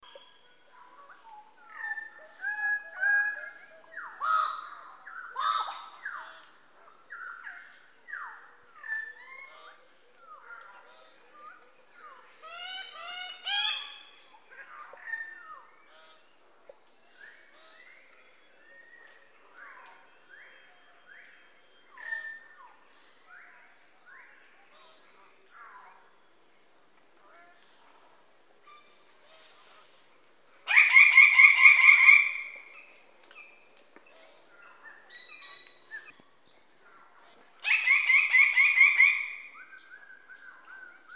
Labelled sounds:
Lesser Bird-of-paradise (Paradisaea minor)